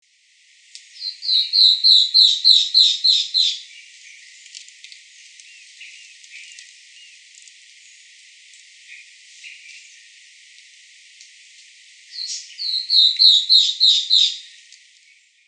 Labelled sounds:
Star-throated Antwren (Rhopias gularis)
- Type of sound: song
- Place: Quatro Barras - Paraná State, Brazil
- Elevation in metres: 1000
- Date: 2011-05-01 10:42